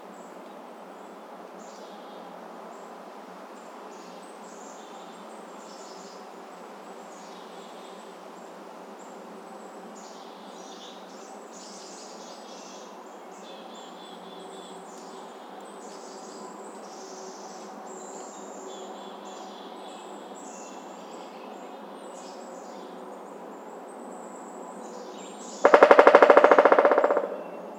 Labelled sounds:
Pileated Woodpecker (Dryocopus pileatus)
- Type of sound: drumming